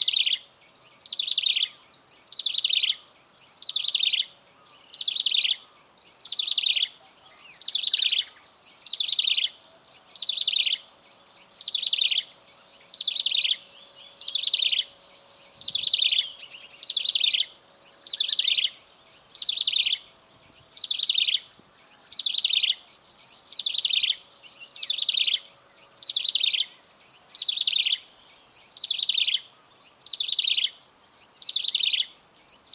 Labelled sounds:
Yellow-bellied Prinia (Prinia flaviventris)
- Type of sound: song